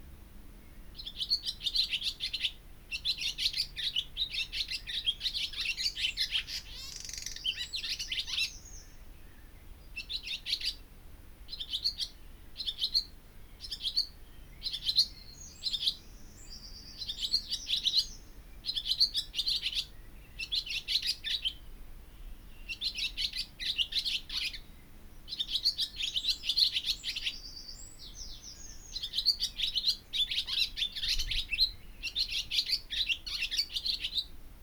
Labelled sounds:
Barn Swallow (Hirundo rustica)
- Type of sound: song